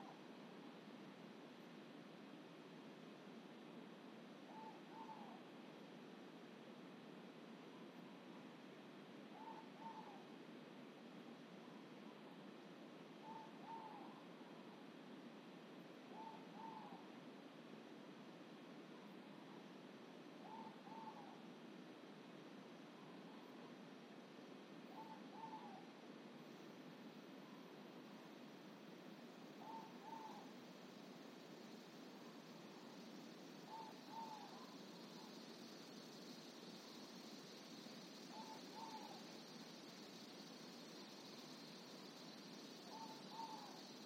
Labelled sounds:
Ivory-breasted Pitta (Pitta maxima)
- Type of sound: song